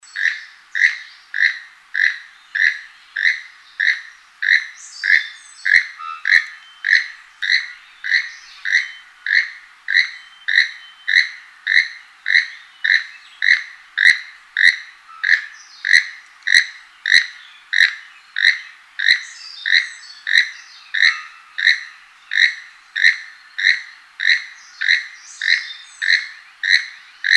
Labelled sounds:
Keel-billed Toucan (Ramphastos sulfuratus)
- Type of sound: song
- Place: Puntarenas, Costa Rica
- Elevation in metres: 1400
- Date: 2013-05-29 08:21